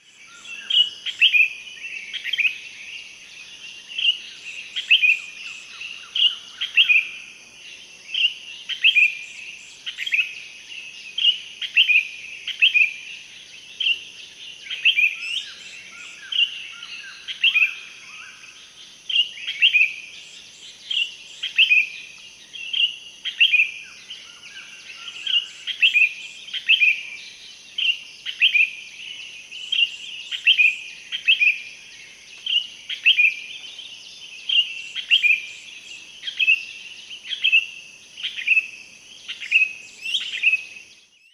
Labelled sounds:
Sooty-headed Bulbul (Pycnonotus aurigaster)
- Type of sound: song
- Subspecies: klossi
- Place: Huai Kha Khaeng Wildlife Sanctuary, Nakhon Sawan, Thailand
- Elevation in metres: 220
- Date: 2014-07-16 08:00